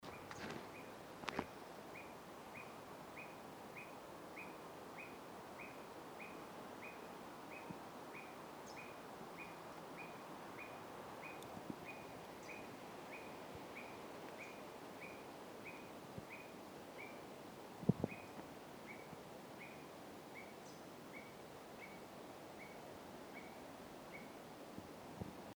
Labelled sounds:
Squirrel Cuckoo (Piaya cayana)
- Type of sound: call
- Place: Alto Barrantes, San Ramón, Provincia de Alajuela, Costa Rica
- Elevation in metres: 1200
- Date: 2020-03-22 09:30